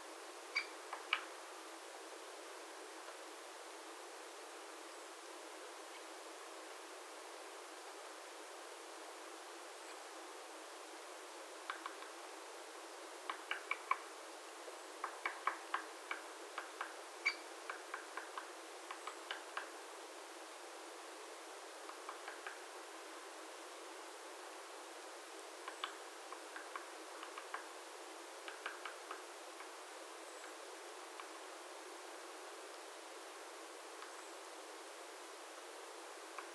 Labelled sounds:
Great Spotted Woodpecker (Dendrocopos major)